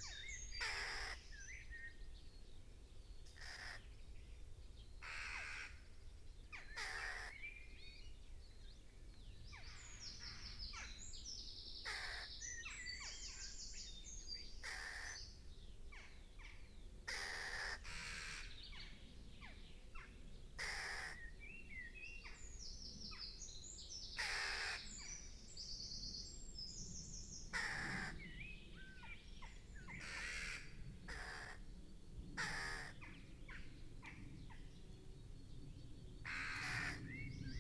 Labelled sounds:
Western Jackdaw (Coloeus monedula)
- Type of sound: call